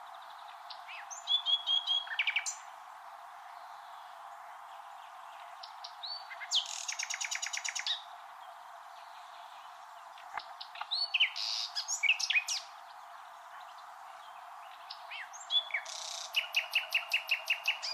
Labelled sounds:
Common Nightingale (Luscinia megarhynchos)
- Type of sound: song